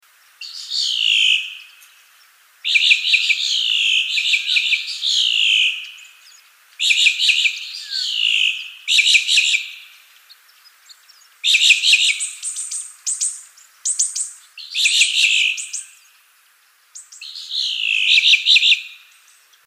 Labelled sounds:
Hooded Cuckooshrike (Coracina longicauda)
- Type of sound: call
- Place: Baliem Valley, Indonesia
- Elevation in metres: 3400
- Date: 2009-07-24